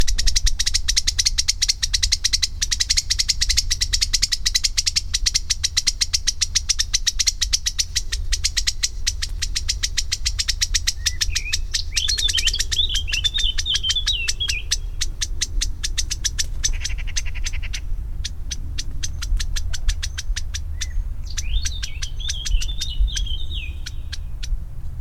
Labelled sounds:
Savi's Warbler (Locustella luscinioides)
- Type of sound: call
- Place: Tesa di Martignana Po Cremona, Italy
- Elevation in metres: 28
- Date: 2011-03-29 07:45